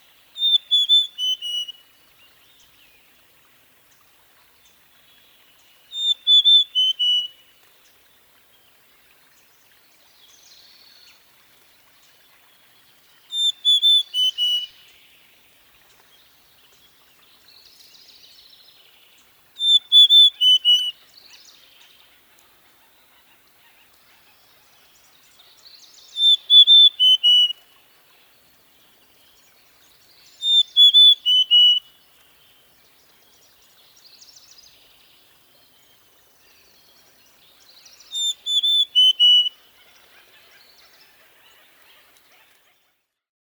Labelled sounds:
Mountain Chickadee (Poecile gambeli)
- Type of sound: song